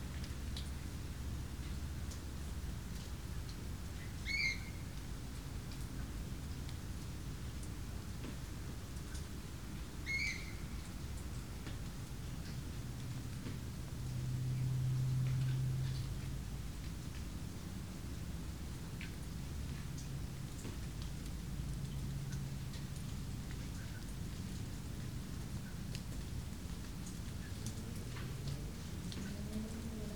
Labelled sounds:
Australasian Swamphen (Porphyrio melanotus)
- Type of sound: nocturnal flight call
- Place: Carindale, Brisbane City, Queensland, Australia
- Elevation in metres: 30
- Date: 2022-05-08 04:05
- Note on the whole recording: Nocturnal recording from my backyard - any ideas on this one welcome